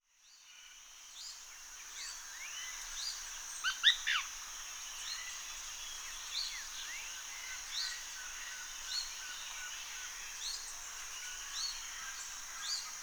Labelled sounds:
Rufous-breasted Spinetail (Synallaxis erythrothorax)
- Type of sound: call, song
- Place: Monkey Bay Wildlife Sanctuary, Belize
- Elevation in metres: 30
- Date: 2023-04-26 06:53